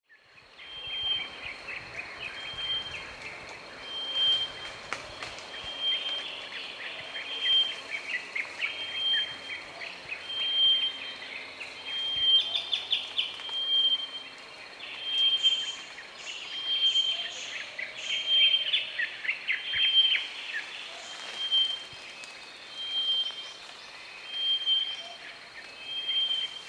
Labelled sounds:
Black-faced Rufous Warbler (Bathmocercus rufus)
- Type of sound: song
- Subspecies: vulpinus
- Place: Main Road, Kakamega Forest, Kenya
- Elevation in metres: 1600
- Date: 2018-11-12 07:50